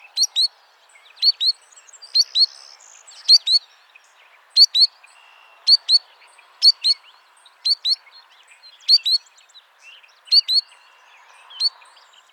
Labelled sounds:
Spotted Sandpiper (Actitis macularius)
- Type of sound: call
- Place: Jackson Marsh, Washington Co., Wisconsin, United States
- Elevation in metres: 254
- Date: 2010-06-20 07:00